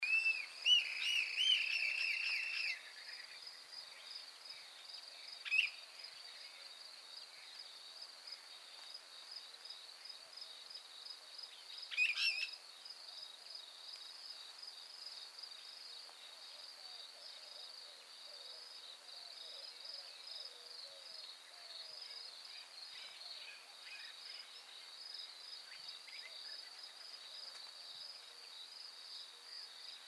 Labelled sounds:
Dusky-capped Flycatcher (Myiarchus tuberculifer)
- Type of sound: call
- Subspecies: olivascens
- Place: Portal, Arizona, United States
- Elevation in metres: 1400
- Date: 2012-06-23 06:04
- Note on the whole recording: interaction calls, involving two birds; 5th recording of these birds on this date